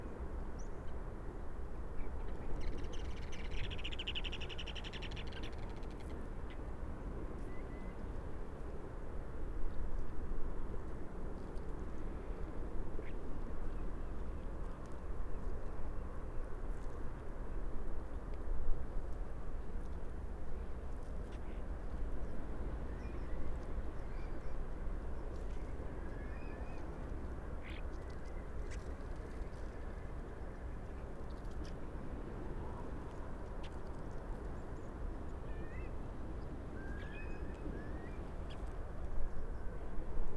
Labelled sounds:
Ruddy Turnstone (Arenaria interpres)
- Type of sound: call
- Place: Amble, Northumberland, England, United Kingdom
- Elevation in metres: 0
- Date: 2016-11-15 07:48